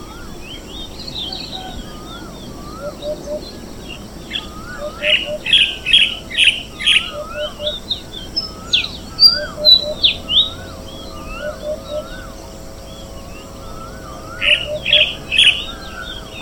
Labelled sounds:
Eurasian Hoopoe (Upupa epops)
- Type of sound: call